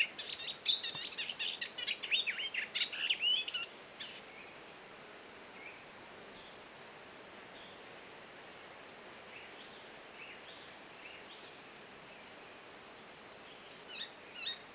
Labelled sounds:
Icterine Warbler (Hippolais icterina)
- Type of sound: song